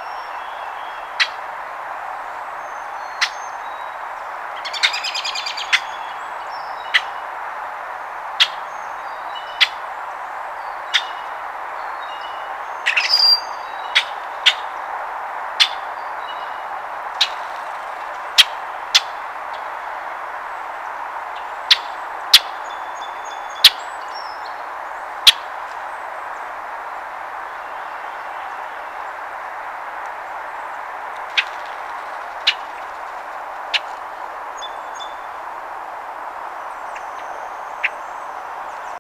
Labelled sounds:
Rusty Blackbird (Euphagus carolinus)
- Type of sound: call